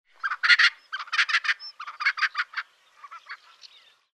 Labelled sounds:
Cape Spurfowl (Pternistis capensis)
- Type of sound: call
- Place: South of Swellendam, Western Cape, South Africa
- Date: 2017-09-27 09:30